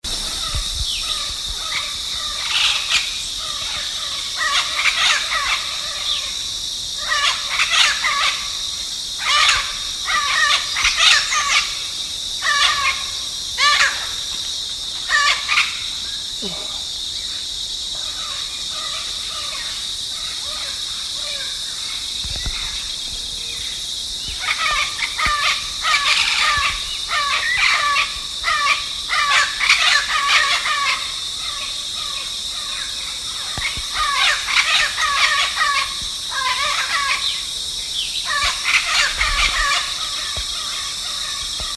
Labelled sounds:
Vinaceous-breasted Amazon (Amazona vinacea)
- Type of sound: call
- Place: Parque Provincial Cruce Caballero, San Pedro, Misiones, Argentina
- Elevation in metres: 650
- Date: 2016-12-02 06:30
- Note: Multiple birds calling in foreground and some in background within Araucaria forest, nearest birds about 25m away. Amplified with Audacity